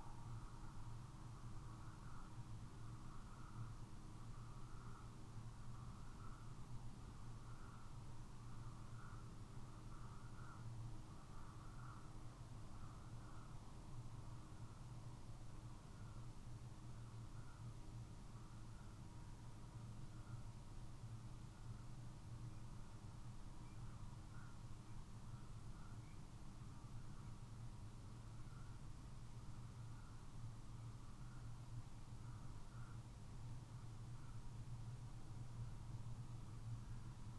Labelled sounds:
Tawny Owl (Strix aluco)
- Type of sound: call